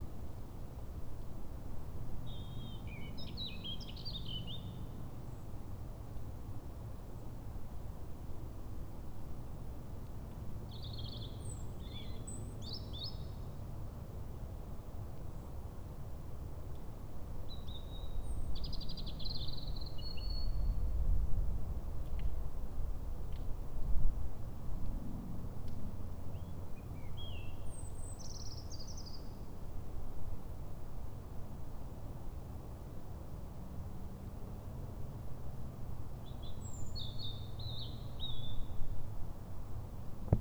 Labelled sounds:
European Robin (Erithacus rubecula)
- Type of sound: song
- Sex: male
- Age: adult
- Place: Mata da Machada, Portugal
- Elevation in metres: 10
- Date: 2022-06-14 19:13